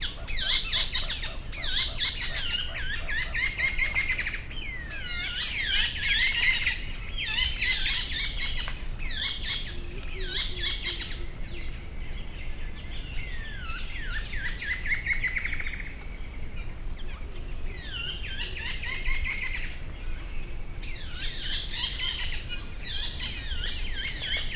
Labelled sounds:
Common Paradise Kingfisher (Tanysiptera galatea)
- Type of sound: song
- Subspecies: doris
- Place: Morotai, Indonesia
- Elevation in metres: 65
- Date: 2016-09-27